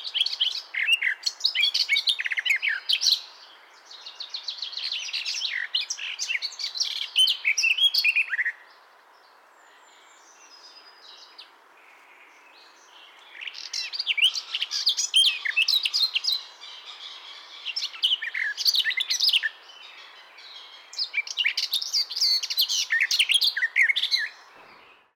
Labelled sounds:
Eurasian Blackcap (Sylvia atricapilla)
- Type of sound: song